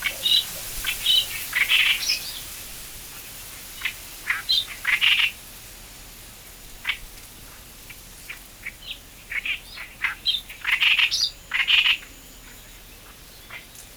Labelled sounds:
Clamorous Reed Warbler (Acrocephalus stentoreus)
- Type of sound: song